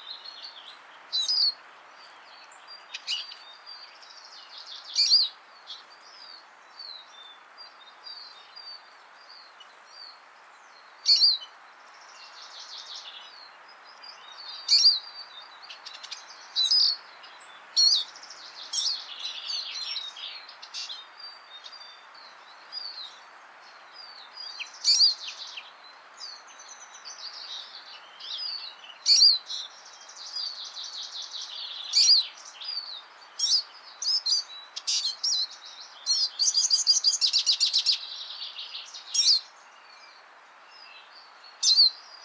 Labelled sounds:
Eurasian Siskin (Spinus spinus)